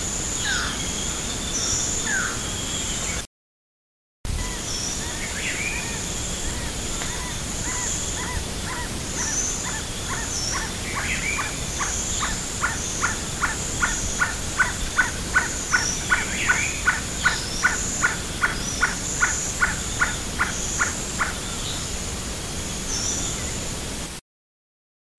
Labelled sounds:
Russet-throated Puffbird (Hypnelus ruficollis)